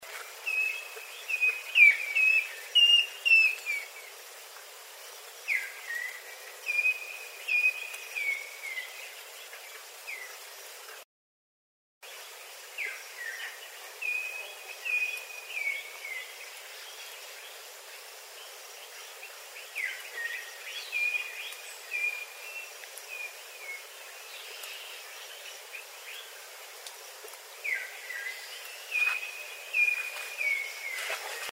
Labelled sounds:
Blue-breasted Kingfisher (Halcyon malimbica)
- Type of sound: song
- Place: Coagri, Quinhámel, Biombo, Guinea-Bissau
- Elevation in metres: 10
- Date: 2019-03-21 06:30